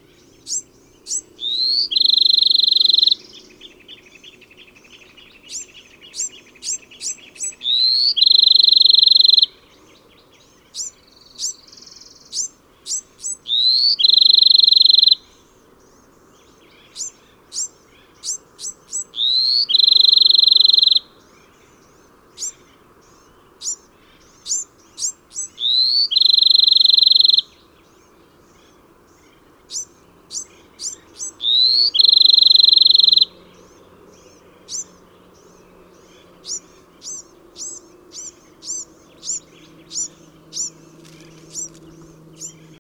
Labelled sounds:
Bewick's Wren (Thryomanes bewickii)
- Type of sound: song